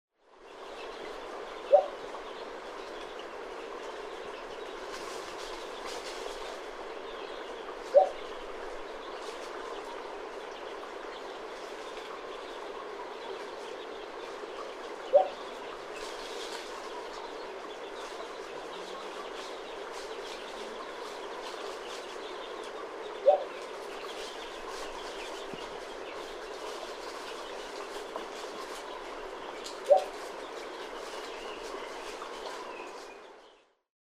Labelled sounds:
Pitta-like Ground Roller (Atelornis pittoides)
- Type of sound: song
- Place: Ranomafana National Park, Fianarantsoa, Madagascar
- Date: 2012-10-20 15:00